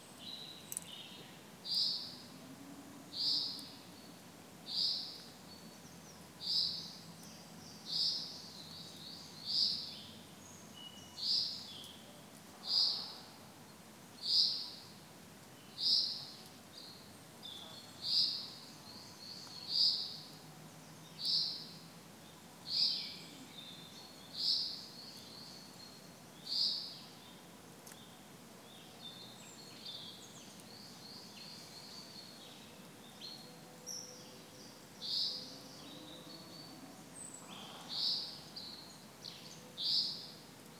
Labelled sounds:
Common Chaffinch (Fringilla coelebs)
- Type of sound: call